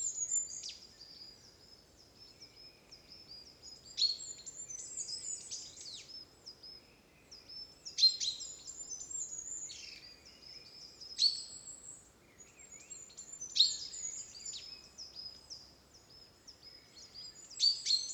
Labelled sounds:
Common Chaffinch (Fringilla coelebs)
- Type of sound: call